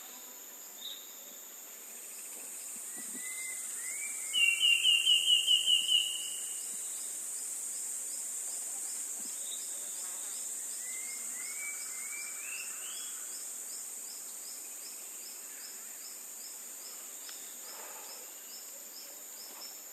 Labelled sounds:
Yellow-throated Cuckoo (Chrysococcyx flavigularis)